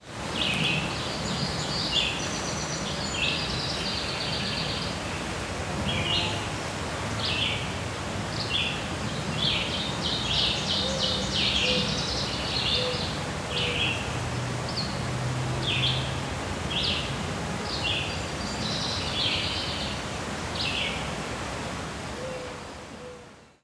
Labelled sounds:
Red-eyed Vireo (Vireo olivaceus)
- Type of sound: song
- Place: Petenwell Cty Park, Adams County, Wisconsin, United States
- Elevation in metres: 280
- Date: 2023-06-21 9:32